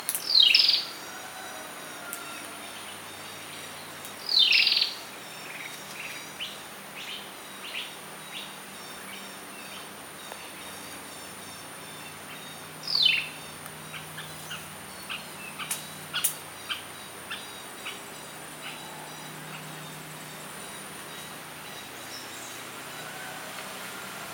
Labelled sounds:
Dark-necked Tailorbird (Orthotomus atrogularis)
- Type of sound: song
- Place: Riau Archipelago (coordinates not specific), Indonesia
- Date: 2019-09-04 07:39